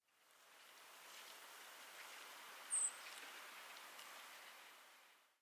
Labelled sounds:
Pale Thrush (Turdus pallidus)
- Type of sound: flight call
- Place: Nanpu, Tangshan, Hebei, China
- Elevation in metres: 0
- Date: 2013-04-15 17:30